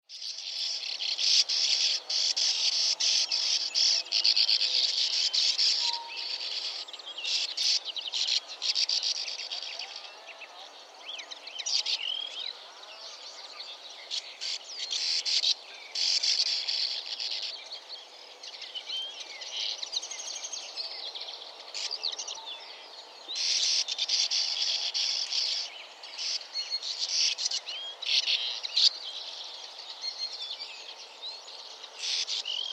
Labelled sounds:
Sand Martin (Riparia riparia)
- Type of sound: call, flight call
- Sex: female, male
- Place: Embalse da Fervenza, Brandomil, Zas, Galicia, Spain
- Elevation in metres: 280
- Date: 2023-04-07 10:00
- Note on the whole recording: Calls around colony entrance holes